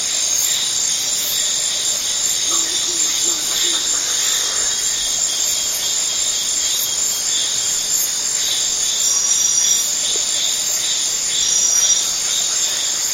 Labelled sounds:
Spectacled Imperial Pigeon (Ducula perspicillata)
- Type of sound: call
- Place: Weda, Central Halmahera, North Maluku, Indonesia
- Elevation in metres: 200
- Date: 2013-09-15 16:00